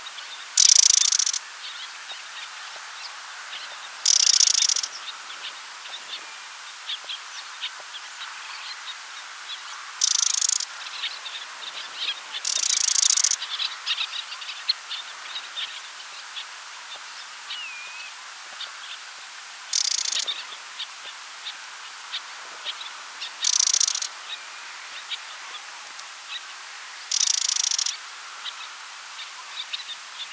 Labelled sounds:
Spectacled Warbler (Curruca conspicillata)
- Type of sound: call
- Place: Saintes-Maries-de-la-Mer, Bouches-du-Rhône, Provence-Alpes-Côte d'Azur, France
- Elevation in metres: 0
- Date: 2017-05-26 20:00